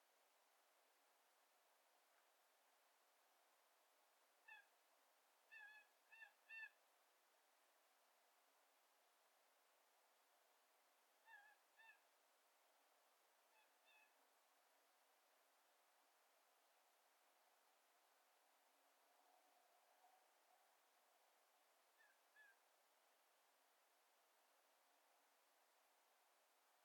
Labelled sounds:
Eurasian Coot (Fulica atra)
- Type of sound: nocturnal flight call
- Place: Great Britain (near Nafferton), East Riding of Yorkshire, England, United Kingdom
- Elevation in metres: 10
- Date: 2021-03-05 19:37